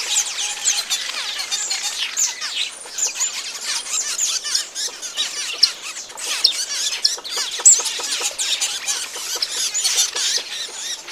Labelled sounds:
Southern Brown-throated Weaver (Ploceus xanthopterus)